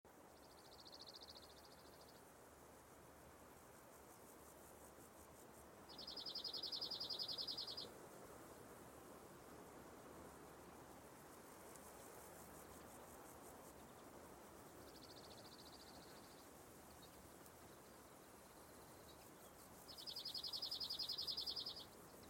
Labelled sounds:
Cirl Bunting (Emberiza cirlus)
- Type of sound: song
- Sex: male
- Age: adult
- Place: Rame, Cornwall, England, United Kingdom
- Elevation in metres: 60
- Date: 2021-07-15 13:00